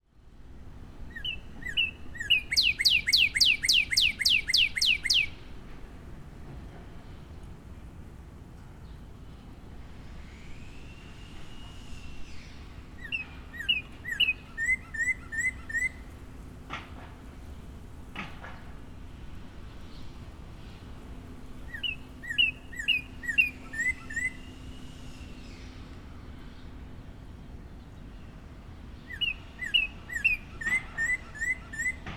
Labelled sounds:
Northern Cardinal (Cardinalis cardinalis)
- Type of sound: song
- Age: adult
- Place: Toronto, Toronto Division, Ontario, Canada
- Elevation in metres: 120
- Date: 2020-05-12 10:00
- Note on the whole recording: Stereo spaced EM172s, song variations over loud human construction, backyard tree